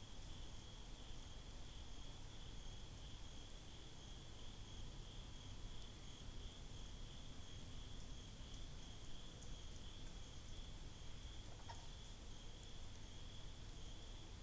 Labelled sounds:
Australian Masked Owl (Tyto novaehollandiae)